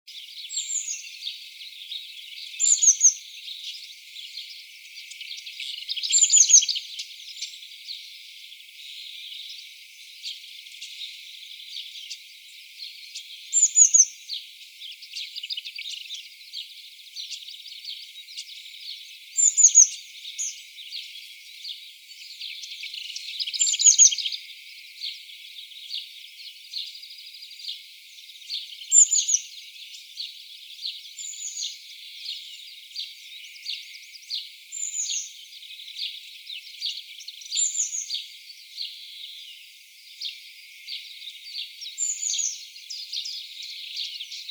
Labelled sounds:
Eurasian Blue Tit (Cyanistes caeruleus)
- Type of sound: song
- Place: Gedser, Danmarksgade, Denmark
- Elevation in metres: 8
- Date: 2017-05-07 06:35
- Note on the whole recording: Background voices also includes tree and or house sparrow. Filtering option 'high pass' used in Audacity. In addition, a volume increase applied